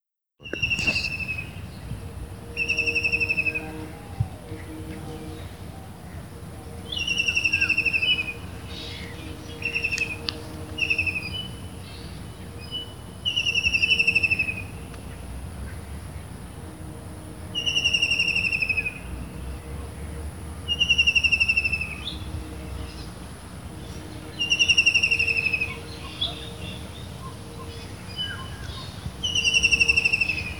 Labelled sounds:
White-throated Kingfisher (Halcyon smyrnensis)
- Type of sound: call
- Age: adult
- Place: Indian Institute of Technology Guwahati, Kamrup, Assam, India
- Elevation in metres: 11
- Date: 2019-07-27 08:30
- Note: The bird was roosting on a tree close to the lake in front of the IIT Guest House. It was a single bird. It was a cloudy day, somewhat humid, but a pleasant morning. The bird called for about a minute and then it stopped